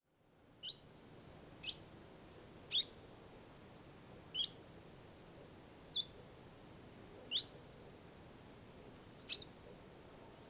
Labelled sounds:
Common Chiffchaff (Phylloscopus collybita)
- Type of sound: subsong?
- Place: Gmina Wyry (near Wyry), Powiat mikołowski, Śląskie, Poland
- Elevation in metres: 260
- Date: 2020-09-18 18:15